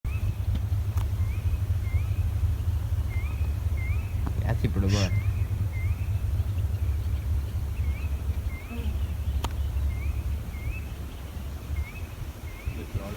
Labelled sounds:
Sora (Porzana carolina)
- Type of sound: song
- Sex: male
- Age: adult
- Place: Grindholmen, Kurefjorden, Råde kommune, Østfold, Norway
- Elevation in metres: 0
- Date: 2017-06-10 23:10